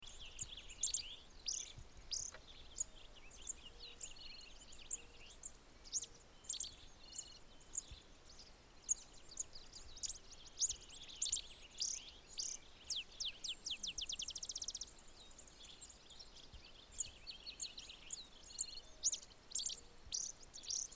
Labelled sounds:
Botteri's Sparrow (Peucaea botterii)
- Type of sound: song
- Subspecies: arizonae
- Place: Buenos Aires National Wildlife Refuge, Pima County, Arizona, United States
- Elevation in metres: 1000
- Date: 2008-09-11